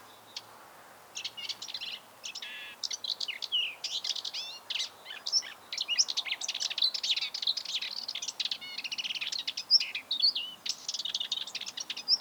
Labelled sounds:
Subalpine Warbler (Sylvia cantillans)
- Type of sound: song